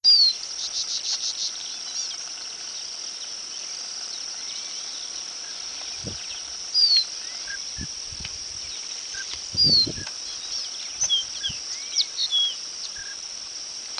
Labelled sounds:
Tawny-bellied Seedeater (Sporophila hypoxantha)
- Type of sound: song
- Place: Campo Belo do Sul, Santa Catarina, Brazil
- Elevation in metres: 900
- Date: 2012-04-02 18:18